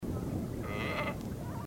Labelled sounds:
Glossy Ibis (Plegadis falcinellus)
- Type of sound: call
- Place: saldi pond amreli gujarat, India
- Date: 2011-01-16 10:00